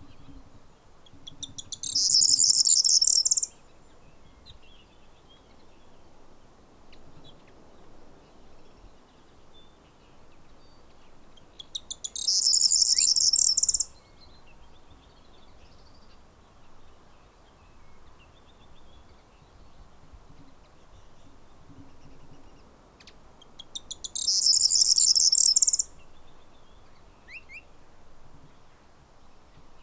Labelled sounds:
Corn Bunting (Emberiza calandra)
- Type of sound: song